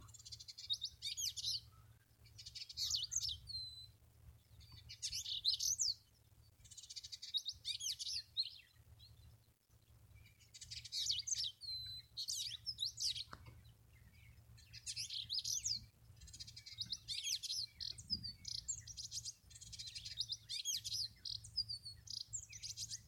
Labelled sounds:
Purple Indigobird (Vidua purpurascens)
- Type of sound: song
- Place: Parys, Northern Free State, Free State, South Africa
- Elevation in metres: 1400
- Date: 2019-03-18 10:43
- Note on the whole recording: Bird seen sitting on overhead wire on gravel road in farmland area. Recorded with Nokia 2 cellphone